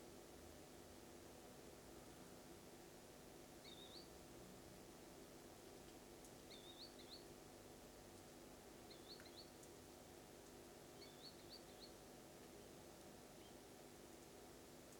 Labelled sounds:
Green Sandpiper (Tringa ochropus)
- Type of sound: call, flight call
- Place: Wijk bij Duurstede, Utrecht, Netherlands
- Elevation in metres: 4
- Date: 2021-07-21 2:28